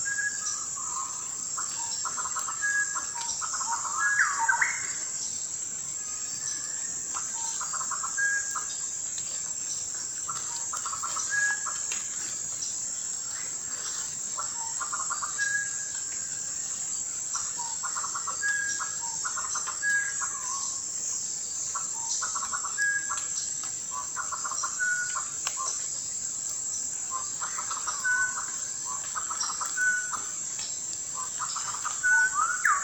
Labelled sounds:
Song Wren (Cyphorhinus phaeocephalus)
- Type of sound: song